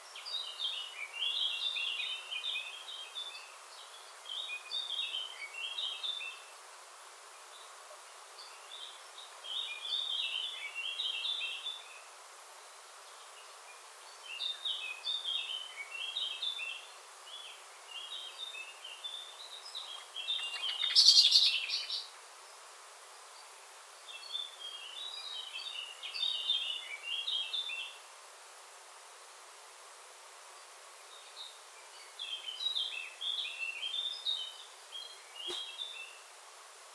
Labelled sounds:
Eurasian Blackcap (Sylvia atricapilla)
- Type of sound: song